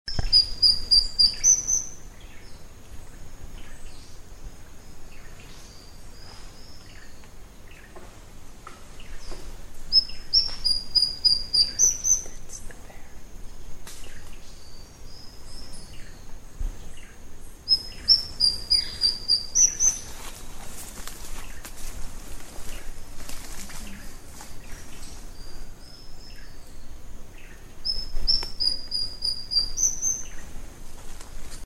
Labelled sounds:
Esmeraldas Antbird (Sipia nigricauda)
- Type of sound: song
- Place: Distrito Metropolitano de Quito, Pichincha, Ecuador
- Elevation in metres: 1500
- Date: 2012-12-10 11:30